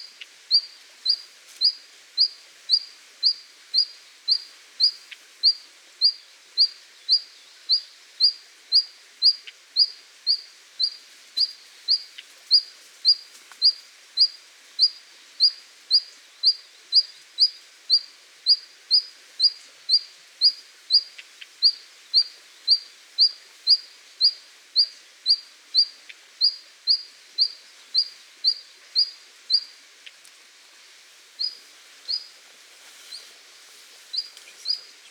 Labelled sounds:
Red-flanked Bluetail (Tarsiger cyanurus)